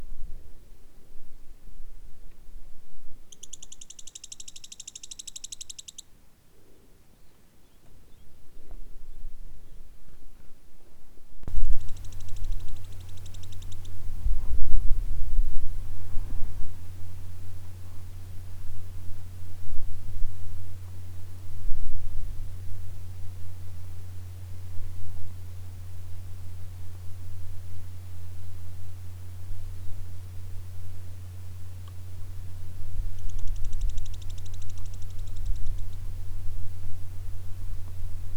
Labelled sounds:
Plain-mantled Tit-Spinetail (Leptasthenura aegithaloides)
- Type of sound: song
- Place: Sajama NP, Oruro, BO, Bolivia
- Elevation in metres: 4300
- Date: 2005-12-08 07:38
- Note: track T585. Habitat: Polylepis. Weather: Clear, sunny. Perch height: 3m. Distance to observer: 20m. Id-ed by: Sight. Sex of main vocalizer: ?. Number vocalizing: 1